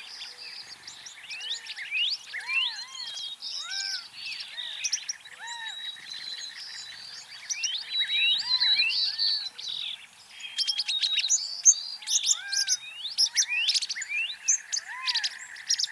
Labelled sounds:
White-crowned Sparrow (Zonotrichia leucophrys)